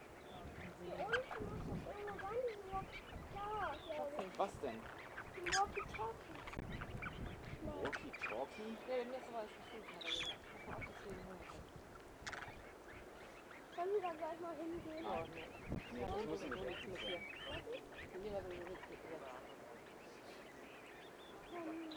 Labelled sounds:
Dunlin (Calidris alpina)